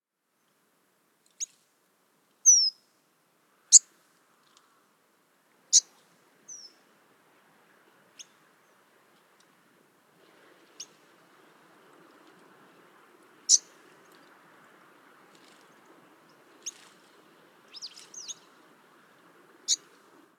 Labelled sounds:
Slaty-backed Thornbill (Acanthiza robustirostris)
- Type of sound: call
- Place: Sandstone, Shire of Sandstone, Western Australia, Australia
- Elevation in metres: 380
- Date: 2017-08-03 11:00